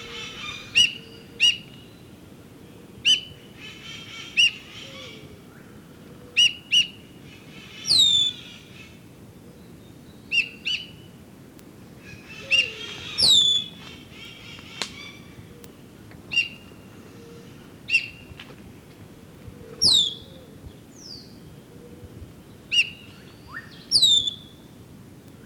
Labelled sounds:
Plumbeous-backed Thrush (Turdus reevei)
- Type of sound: call